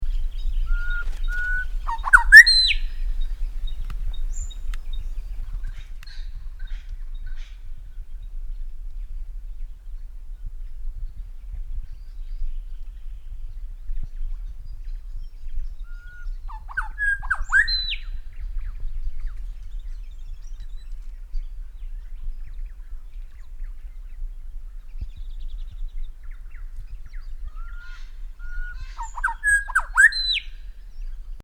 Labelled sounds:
Grey Shrikethrush (Colluricincla harmonica)
- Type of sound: song
- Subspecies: harmonica
- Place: Mogo Creek, Yengo National Park, New South Wales, Australia
- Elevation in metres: 240
- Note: Song after playback, recording level turned down